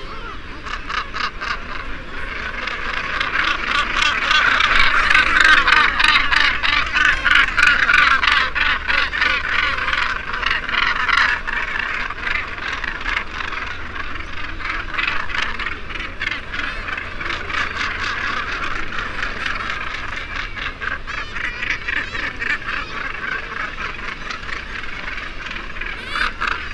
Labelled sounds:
Northern Gannet (Morus bassanus)